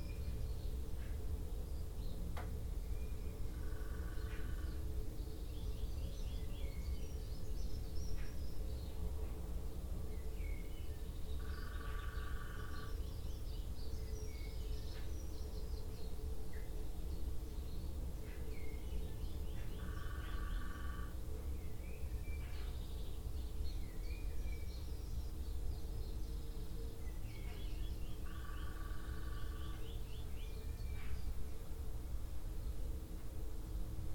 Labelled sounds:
Lesser Spotted Woodpecker (Dryobates minor)
- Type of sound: drumming